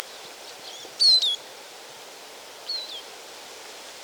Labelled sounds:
Eurasian Siskin (Spinus spinus)
- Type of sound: call, flight call
- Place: Main-Taunus (near Hofheim), Darmstadt, Hessen, Germany
- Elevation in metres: 160
- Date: 2021-11-07 10:30